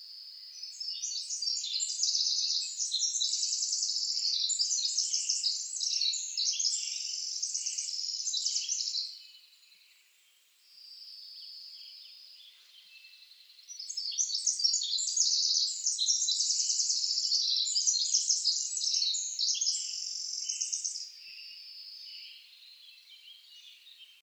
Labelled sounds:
Pacific Wren (Troglodytes pacificus)
- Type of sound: song